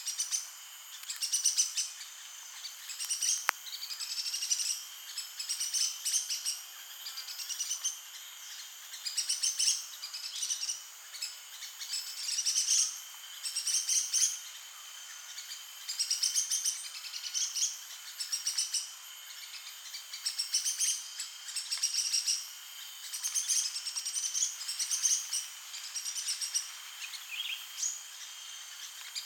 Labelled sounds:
Buff-rumped Woodpecker (Meiglyptes tristis)
- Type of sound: call
- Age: adult
- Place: Lenggor, Mersing District (near Kahang), Johor, Malaysia
- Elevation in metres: 60
- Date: 2023-07-23 08:43
- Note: four birds seen foraging together